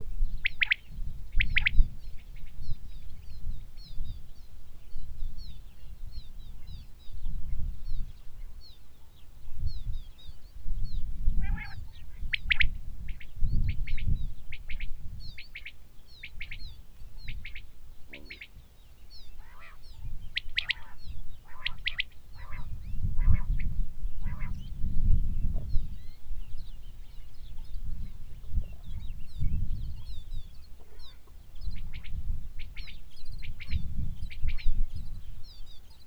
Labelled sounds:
Common Quail (Coturnix coturnix)
- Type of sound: song
- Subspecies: conturbans
- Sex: male
- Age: adult
- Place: Canada Cabo do Raminho, Portugal
- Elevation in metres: 190
- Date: 2023-07-30 19:58